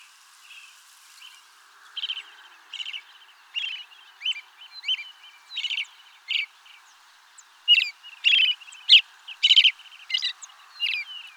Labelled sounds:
American Robin (Turdus migratorius)
- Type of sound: song
- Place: Parque las maravillas, Topilejo, Mexico
- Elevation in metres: 2900
- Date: 2019-02-18 08:00